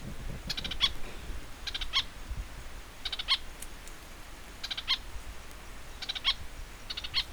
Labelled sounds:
Rufous-capped Spinetail (Synallaxis ruficapilla)
- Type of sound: song
- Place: Rio Bonito de Baixo - Nova Friburgo - RJ, Brazil
- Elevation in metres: 850
- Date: 2019-08-18 11:00